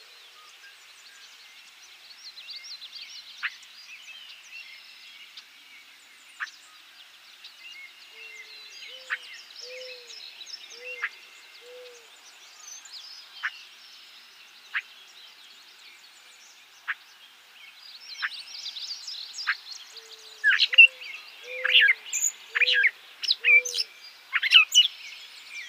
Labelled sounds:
Grey Catbird (Dumetella carolinensis)